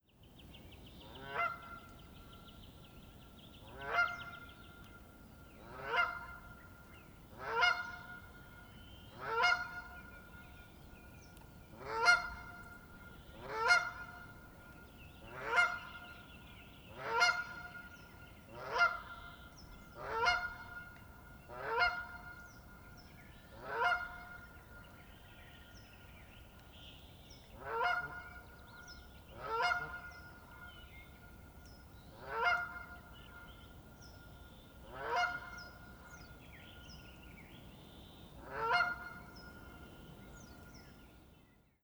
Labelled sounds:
Canada Goose (Branta canadensis)
- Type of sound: call
- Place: Vithatten, Skellefteå, Västerbottens län, Sweden
- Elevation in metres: 320
- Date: 2019-05-20 21:30